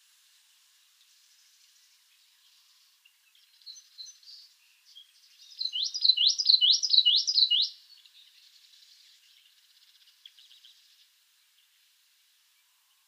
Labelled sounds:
Common Yellowthroat (Geothlypis trichas)
- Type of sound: song